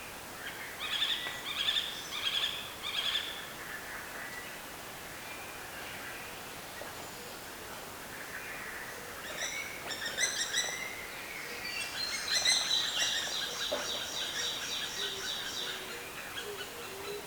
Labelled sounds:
Olive Woodpecker (Dendropicos griseocephalus)
- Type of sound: call
- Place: Suni camp, Chita Forest, southern Udzungwa Scarp, Tanzania
- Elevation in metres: 1502
- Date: 2019-07-15 07:11